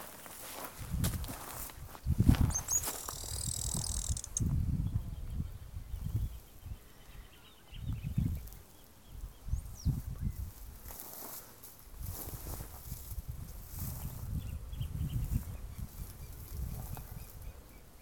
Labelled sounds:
Tufted Tit-Spinetail (Leptasthenura platensis)
- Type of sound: song
- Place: Santa Fe, La Capital, Santa Fe, Argentina
- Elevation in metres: 10
- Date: 2020-10-06 13:00
- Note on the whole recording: Recorded in grazed forests of Vachellia caven